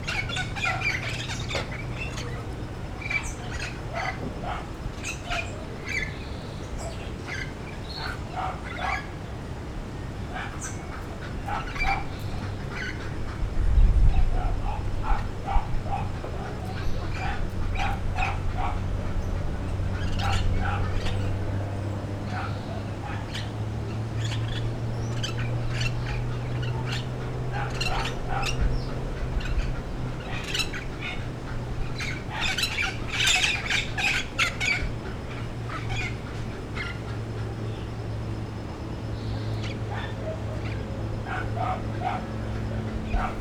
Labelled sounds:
Scaly-naped Amazon (Amazona mercenarius)
- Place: Villa del Sol - el solar para observación aves, Villamaría, Caldas, Colombia
- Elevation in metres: 1400
- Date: 2021-01-09 09:00